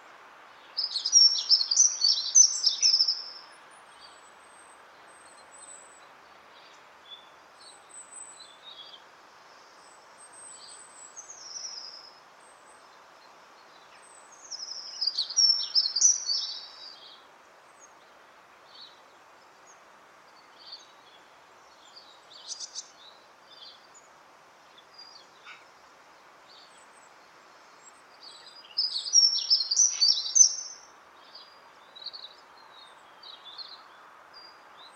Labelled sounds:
Dunnock (Prunella modularis)
- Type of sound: song